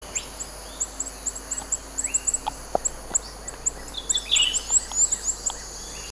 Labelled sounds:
Fiery Minivet (Pericrocotus igneus)
- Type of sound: pair in flight
- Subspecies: igneus
- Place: Banding Dam area, logging road, Perak, Malaysia
- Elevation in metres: 322
- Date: 2010-09-04 09:50